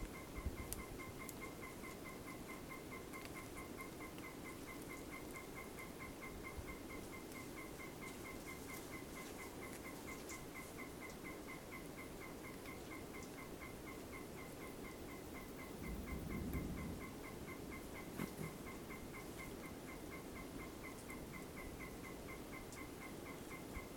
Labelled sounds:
Long-tailed Tapaculo (Scytalopus micropterus)
- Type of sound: call
- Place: El Calvario, Meta, Colombia
- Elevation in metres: 2139
- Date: 2017-10-01 15:25
- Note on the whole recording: Recorded in the same place, seconds after of Scytalopus latrans XC390975. Recording not modified. Pristine forest, unidentified species, similar to Scytalopus rodriguezi or S. vicinior